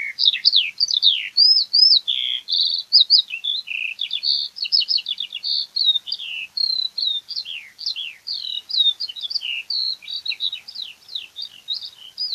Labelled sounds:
Eurasian Skylark (Alauda arvensis)
- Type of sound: song